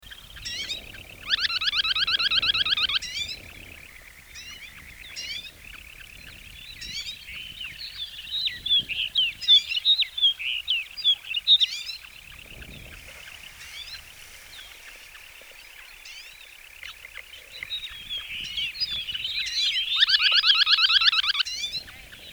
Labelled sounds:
Semipalmated Sandpiper (Calidris pusilla)
- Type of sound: call
- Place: Point Barrow (base of) North Slope, Alaska, United States
- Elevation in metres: 0
- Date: 2015-06-14 14:50